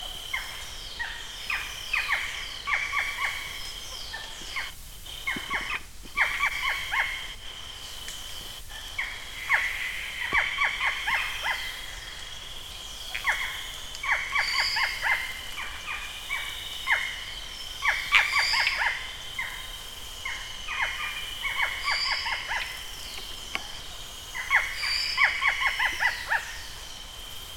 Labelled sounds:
Barred Forest Falcon (Micrastur ruficollis)
- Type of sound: song
- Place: Santa Marta Lorenzo road, Magdalena, Colombia
- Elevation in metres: 500
- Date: 1994-01-03 05:45
- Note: ID certainty 100%. (Archiv. tape 24 side B track 4 seq. A)